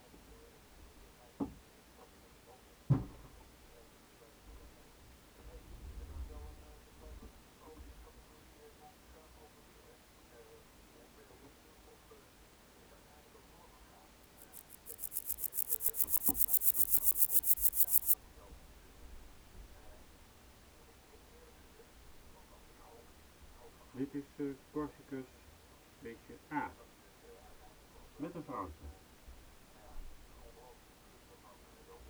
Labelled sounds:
Corsican Grasshopper (Chorthippus corsicus)
- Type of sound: calling song
- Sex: male
- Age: adult
- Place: Corsica, Col de Vergio, 28VII2006, France
- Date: 2006-08-27 08:02
- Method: studio recording
- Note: male A, with female